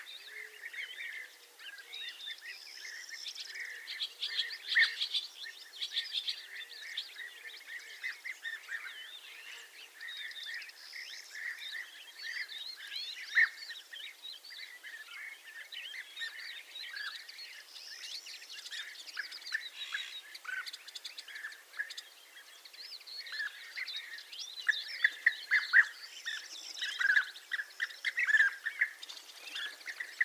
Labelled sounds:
European Bee-eater (Merops apiaster)